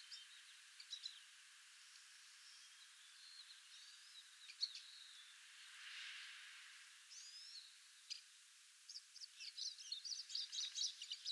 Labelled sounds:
Pine Siskin (Spinus pinus)